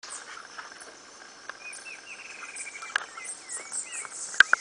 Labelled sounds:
Rufous-margined Antwren (Herpsilochmus rufimarginatus)
- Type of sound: song
- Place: Bairro do Guaraú, Peruíbe-SP, Brazil
- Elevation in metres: 0
- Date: 2007-08-05 07:31